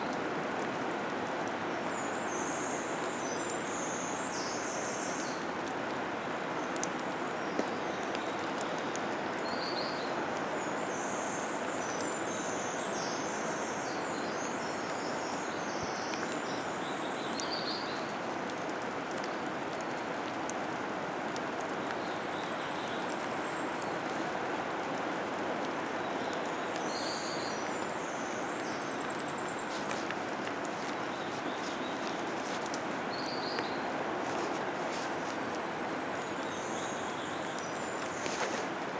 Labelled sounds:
Eurasian Wren (Troglodytes troglodytes)
- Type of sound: song
- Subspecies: taivanus
- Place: Taiwan, Chiayi County, Taiwan Province
- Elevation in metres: 3200
- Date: 2020-05-28 07:38